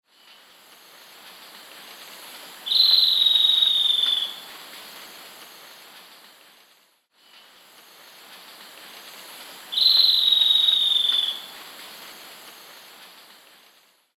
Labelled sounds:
Sapayoa (Sapayoa aenigma)
- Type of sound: song
- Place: Esmeraldas: Playa de Oro, village and vicinity, Río Santiago, Ecuador
- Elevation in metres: 70
- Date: 1997-04-22